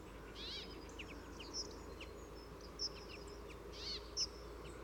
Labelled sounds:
Brambling (Fringilla montifringilla)
- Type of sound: flight call
- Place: Carneville, Manche, Normandie, France
- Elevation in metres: 80
- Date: 2020-11-05 10:00
- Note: Same bird XC 600838 with classic calls of Chaffinch in flight